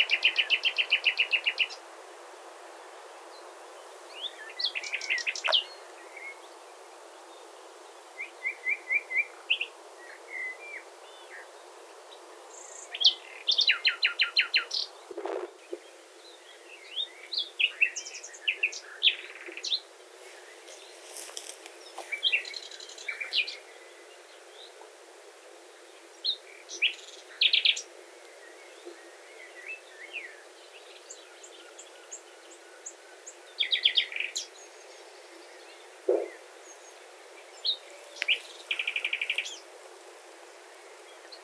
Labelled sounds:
Common Nightingale (Luscinia megarhynchos)
- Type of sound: song